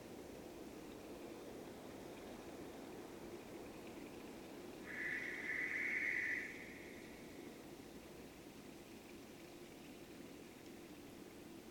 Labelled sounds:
Western Barn Owl (Tyto alba)
- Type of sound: call
- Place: BARONVILLE Ma campagne (near Beauraing), Namur, Wallonie, Belgium
- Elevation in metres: 180
- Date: 2022-03-14 02:30